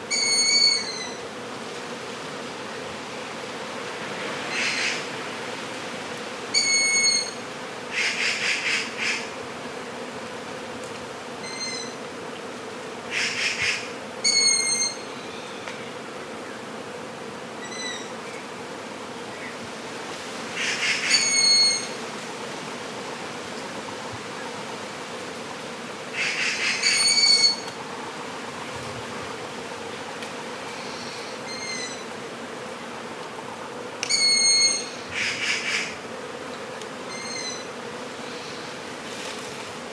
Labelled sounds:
Long-eared Owl (Asio otus)
- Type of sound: call